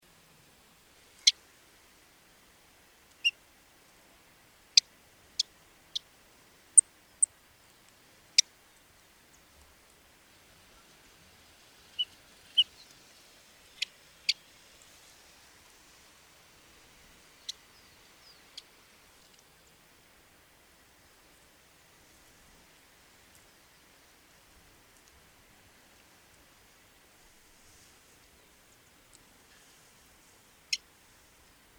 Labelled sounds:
Patagonian Yellow Finch (Sicalis lebruni)
- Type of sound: call
- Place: Bahia Azul, XII Region, Chile
- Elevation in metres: 5
- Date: 2012-11-13 08:40
- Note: natural vocalization; calls from a female bird gathering nesting material from the ground and bringing it to a pipe in a sea wall. Three different call types in this cut